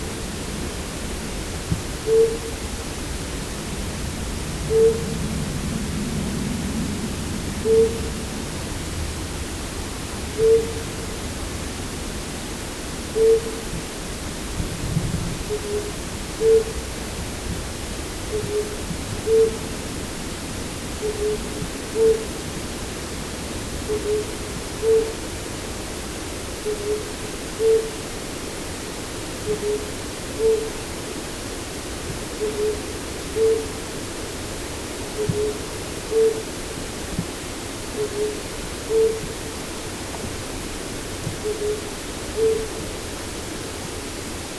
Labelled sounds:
Flammulated Owl (Psiloscops flammeolus)
- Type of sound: call